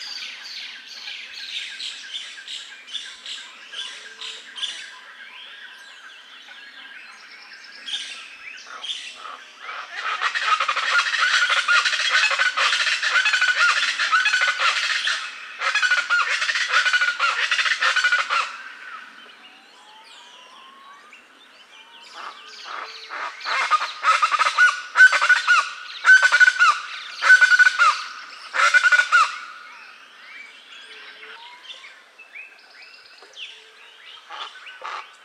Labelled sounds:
Rufous-bellied Chachalaca (Ortalis wagleri)
- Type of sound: song